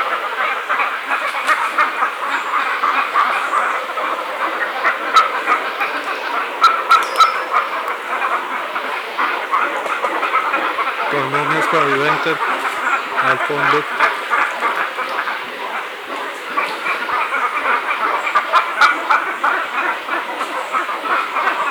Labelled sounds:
Boat-billed Heron (Cochlearius cochlearius)
- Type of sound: call